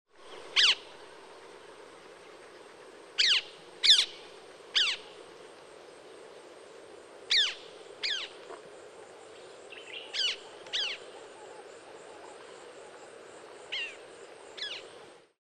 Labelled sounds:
Rose-ringed Parakeet (Psittacula krameri)
- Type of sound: flight call
- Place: Kiang Central, Lower River, Gambia
- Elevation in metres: 10
- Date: 2018-06-20 18:30
- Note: Single bird in flight